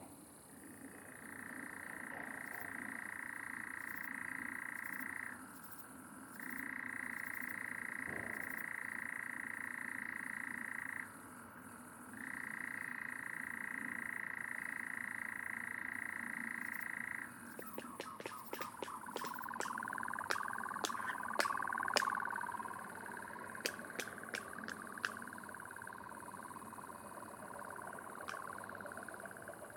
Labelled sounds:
European Nightjar (Caprimulgus europaeus)
- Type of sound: duet, song
- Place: Arrondissement de Saint-Jean-d'Angély (near Bords), Charente-Maritime, Nouvelle-Aquitaine, France
- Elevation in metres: 20
- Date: 2022-07-10 22:30